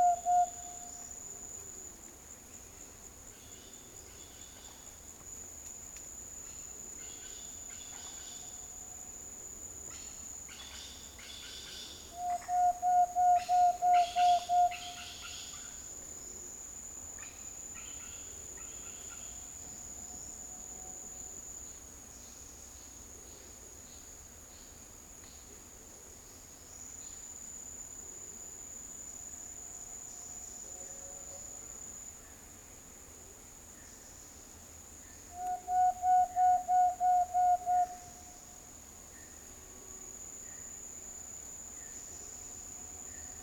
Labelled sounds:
Thrush-like Antpitta (Myrmothera campanisona)
- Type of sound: song